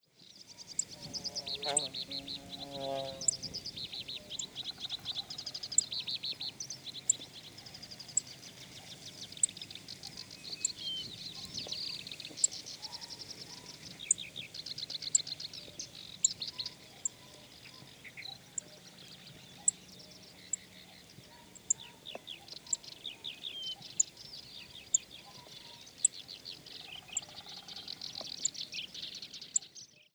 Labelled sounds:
Japanese Reed Bunting (Emberiza yessoensis)
- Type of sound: call
- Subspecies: continentalis
- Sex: male
- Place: Muraviovka Park, Russian Federation
- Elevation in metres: 120
- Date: 2016-06-06 07:35